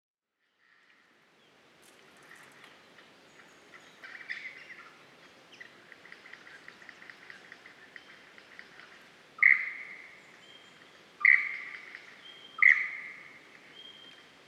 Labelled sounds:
Superb Lyrebird (Menura novaehollandiae)
- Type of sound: song
- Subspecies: novaehollandiae
- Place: Coorongooba campground, Wollemi NP, New South Wales, Australia
- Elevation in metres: 280
- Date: 2019-03-04 09:30
- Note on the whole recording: Pulsing, natural calls along with some mimicry